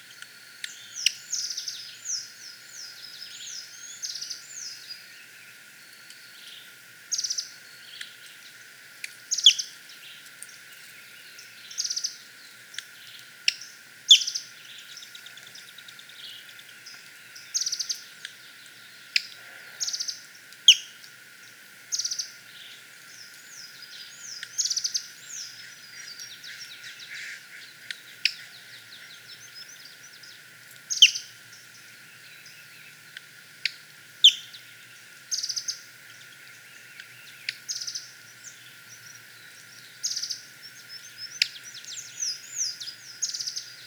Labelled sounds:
Pearly-vented Tody-Tyrant (Hemitriccus margaritaceiventer)